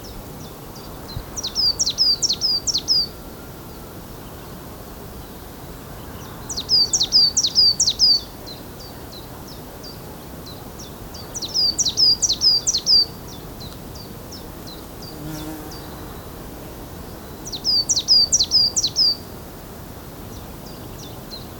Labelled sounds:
Coal Tit (Periparus ater)
- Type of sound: song
- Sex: male
- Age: adult
- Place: Sovata, Sovata, Mureș County, Romania
- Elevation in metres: 550
- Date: 2022-05-01 13:53